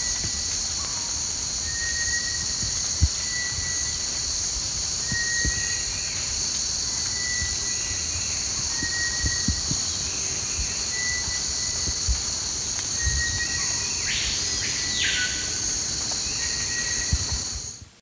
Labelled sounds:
Little Tinamou (Crypturellus soui)
- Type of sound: call